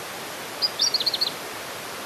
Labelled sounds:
Pink Robin (Petroica rodinogaster)
- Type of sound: song
- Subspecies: inexpectata
- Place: Yarra Ranges National Park (near McMahons Creek), Victoria, Australia
- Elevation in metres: 700
- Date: 2014-09-14 12:00
- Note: Male Pink Robin singing briefly from exposed perch (captured on video) on a small circuit near a creek